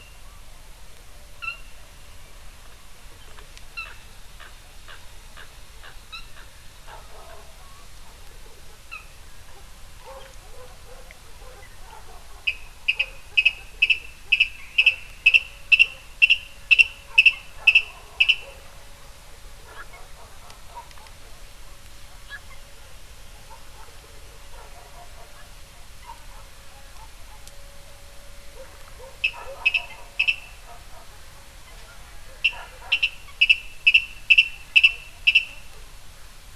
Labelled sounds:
Virginia Rail (Rallus limicola)
- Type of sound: song